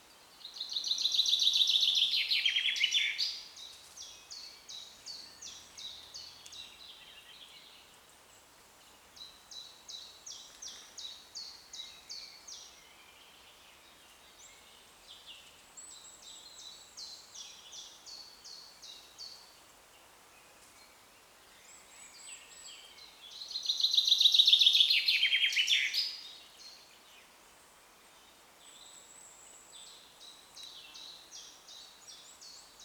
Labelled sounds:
Common Chaffinch (Fringilla coelebs)
- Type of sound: song